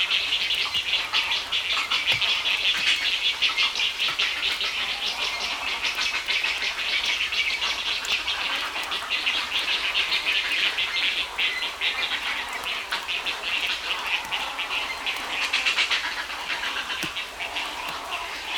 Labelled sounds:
Grey Heron (Ardea cinerea)